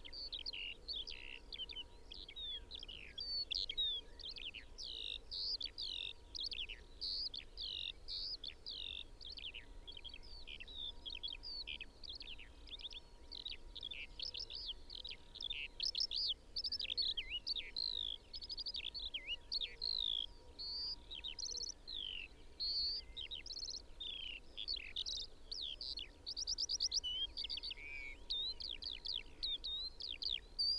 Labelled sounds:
Eurasian Skylark (Alauda arvensis)
- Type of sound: song